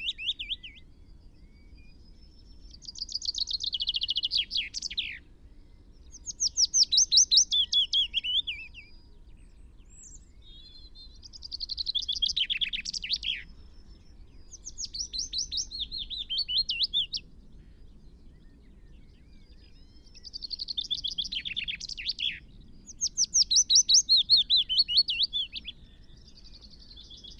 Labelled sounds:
Willow Warbler (Phylloscopus trochilus)
- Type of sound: song